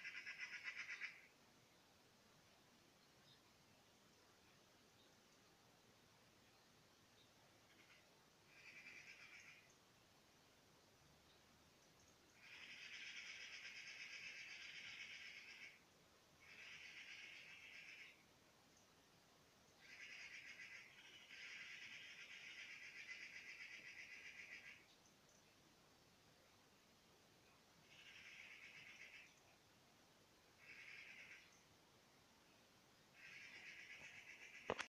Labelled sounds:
European Robin (Erithacus rubecula)
- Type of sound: song